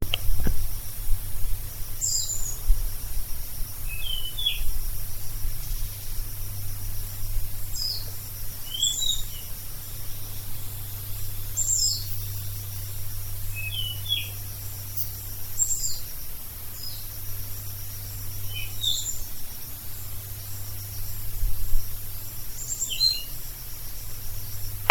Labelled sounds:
Ryukyu Flycatcher (Ficedula owstoni)
- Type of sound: song
- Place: Iriomote Island, Japan
- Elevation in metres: 10
- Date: 2013-06-11 08:30